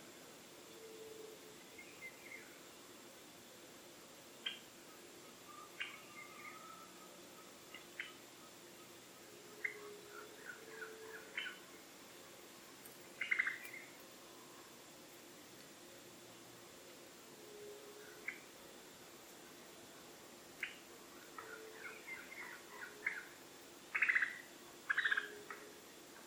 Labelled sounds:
Rusty-fronted Tody-Flycatcher (Poecilotriccus latirostris)